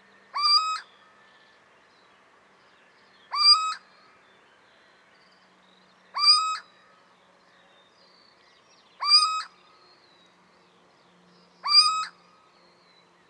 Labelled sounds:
Little Owl (Athene noctua)